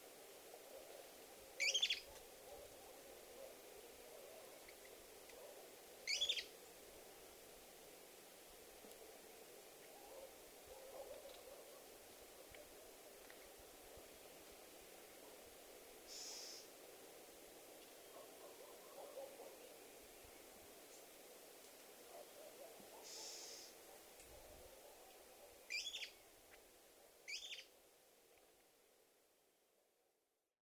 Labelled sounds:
Serra do Mar Tyrannulet (Phylloscartes difficilis)
- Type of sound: call